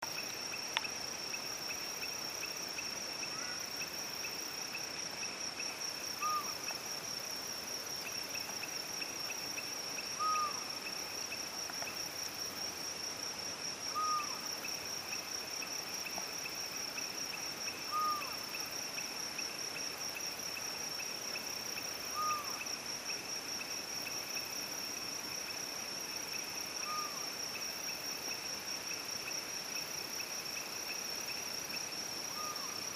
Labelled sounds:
Collared Forest Falcon (Micrastur semitorquatus)
- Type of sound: call
- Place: Urussanga, Santa Catarina, Brazil
- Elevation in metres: 60
- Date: 2012-03-16 18:00